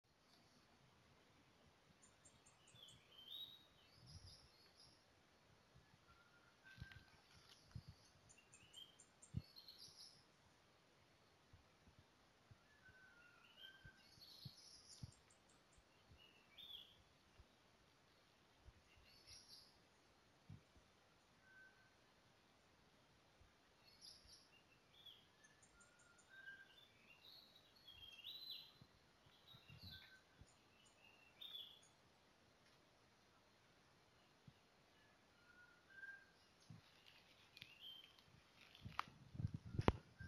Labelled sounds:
Chestnut-crowned Antpitta (Grallaria ruficapilla)
- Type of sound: song
- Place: AICA La Patasola, Vereda Boquía, Salento, Quindio, Colombia
- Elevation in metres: 2300
- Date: 2018-11-01 08:00
- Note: Interior de bosque, background I think Myothlypis coronata but not sure I would like confirmation